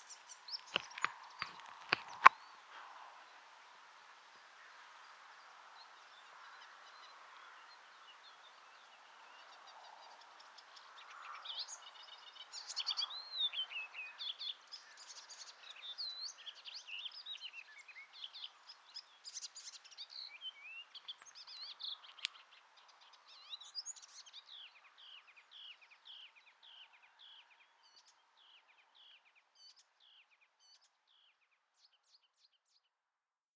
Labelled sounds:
Marsh Warbler (Acrocephalus palustris)
- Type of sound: song